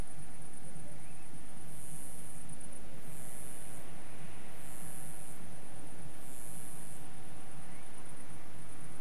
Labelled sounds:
Red Knot (Calidris canutus)
- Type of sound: nocturnal flight call
- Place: Saint-Vincent-sur-Jard, Vendée, Pays de la Loire, France
- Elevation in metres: 10
- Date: 2020-08-01 22:51